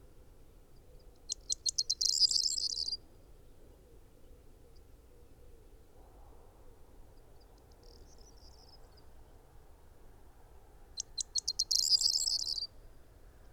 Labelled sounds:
Corn Bunting (Emberiza calandra)